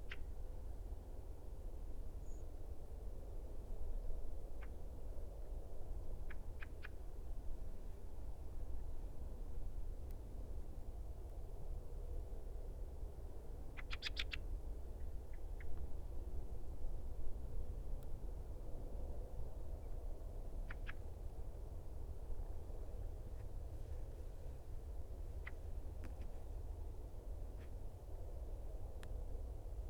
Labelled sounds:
Fieldfare (Turdus pilaris)